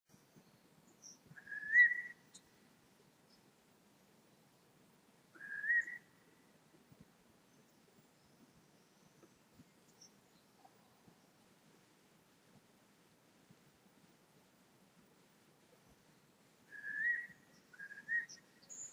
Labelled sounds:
Eurasian Curlew (Numenius arquata)
- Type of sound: flight call
- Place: Dahme-Spreewald (near Heidesee), Brandenburg, Germany
- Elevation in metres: 30
- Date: 2015-08-19 05:45